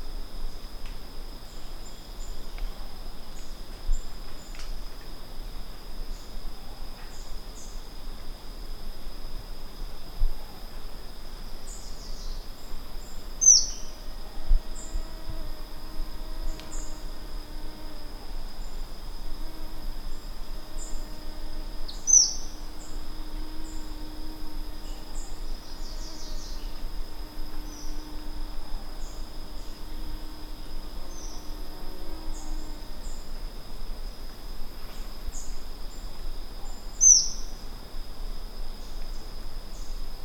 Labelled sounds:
Olive Tufted Flycatcher (Mitrephanes olivaceus)
- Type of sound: call
- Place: Huicungo, Mariscal Cáceres Province, San Martin, Peru
- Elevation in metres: 2100
- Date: 2022-07-13 11:00